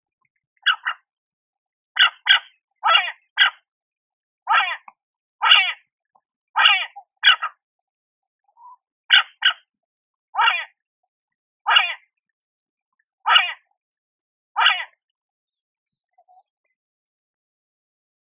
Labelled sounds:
Verreaux's Monal-Partridge (Tetraophasis obscurus)
- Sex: male
- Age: adult
- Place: Mianyang, Sichuan, China
- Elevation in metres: 3300
- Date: 2023-06-15 07:30
- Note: Male and female were both seen. Female was hiding in a bush while male was vocalizing in the open